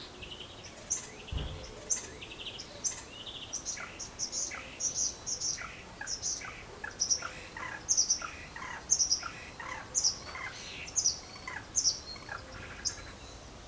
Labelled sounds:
Common Starling (Sturnus vulgaris)